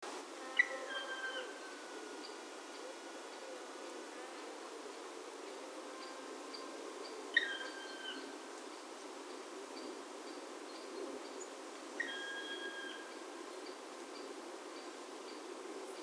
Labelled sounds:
Black Woodpecker (Dryocopus martius)
- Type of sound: call, flight call
- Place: Augsburg, Siebentischwald, east of past Behringer Hof, Germany
- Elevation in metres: 500
- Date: 2017-07-22 09:30
- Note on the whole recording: "..& territoral call" -- in mixed forest -- sound was trapped ...habi:'TANNE1-REWE' ----- i tryed to record sound of moult-time in the wood ...i fastened for that 4 days my recorder at a low branch of a spruce (the wind in the tree is sometimes stronger to hear, sorry) > when i was at this place at 22.07.17 morning... nearly the only birds i heard, were juv. Phylloscopus collybita with their adults - and there was strong calm of birds in the forest. -- ....but when my recorder was alone in this habitat we hear quiet a lot of birds --and when in this seldom entered place... were people these days... the birds stopped singing and calling immediately for 1 hour and longer! ....>>> generally noted to moult: "The birds stop singing. Most birds already did, or sing infrequent. ---- Mating, nesting, breeding, feeding, caring. Exhausted. --- Renew worn plumage. --- Moult, fattening up for migration or the coming winter. ----- No need, no energy, no time to sing. Apart from silence, the only new sounds this time of year are those of juveniles and of some birds already returning from up north"